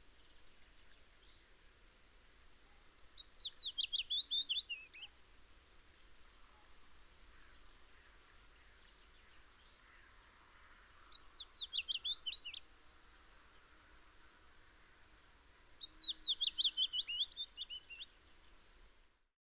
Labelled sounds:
Willow Warbler (Phylloscopus trochilus)
- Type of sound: song